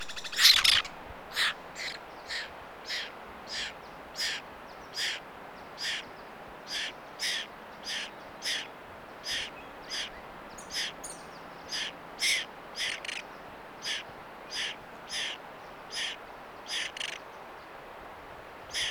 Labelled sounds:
Lewis's Woodpecker (Melanerpes lewis)
- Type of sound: begging call
- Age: juvenile
- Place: Deschutes National Forest (near Bend), Deschutes County, Oregon, United States
- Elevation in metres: 1100
- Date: 2014-07-14 06:50